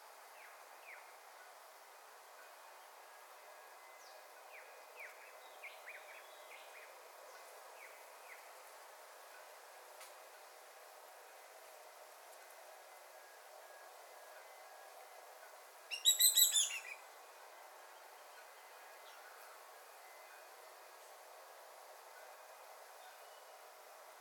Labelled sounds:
Rufous Crab Hawk (Buteogallus aequinoctialis)
- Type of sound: call